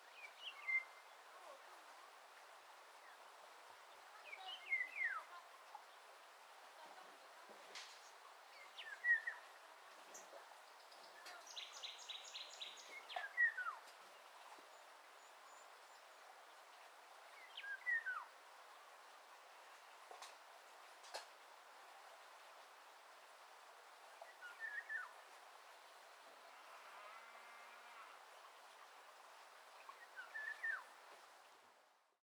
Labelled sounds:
Indian Golden Oriole (Oriolus kundoo)
- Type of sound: subsong